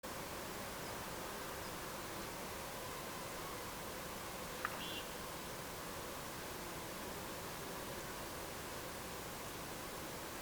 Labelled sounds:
Common Goldeneye (Bucephala clangula)
- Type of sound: song
- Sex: male
- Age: adult
- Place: Momskiy Natsional'nyy Ulus, Sakha Republic, Russian Federation
- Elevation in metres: 500
- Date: 2021-06-12 15:00